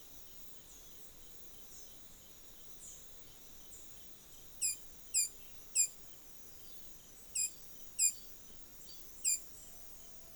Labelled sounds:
Versicolored Emerald (Chrysuronia versicolor)
- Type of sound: song